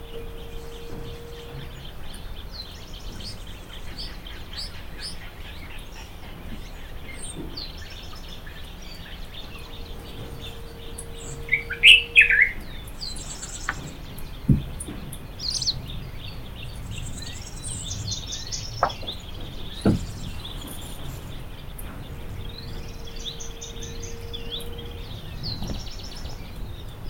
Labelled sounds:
Buff-spotted Flufftail (Sarothrura elegans)
- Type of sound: song
- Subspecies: elegans
- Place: Castle Lodge Mount Kenya, Kenya
- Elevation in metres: 2100
- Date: 2023-04-04 07:00